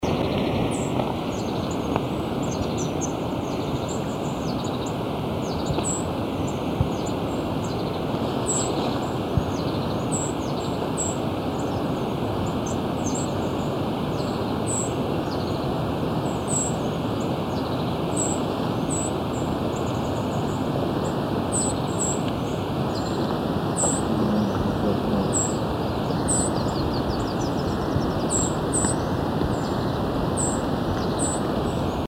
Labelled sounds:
Black-capped Hemispingus (Kleinothraupis atropileus)
- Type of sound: call
- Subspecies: atropileus
- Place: Napo: 'Guango Lodge', Ecuador
- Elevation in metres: 2620
- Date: 2002-07-03 06:40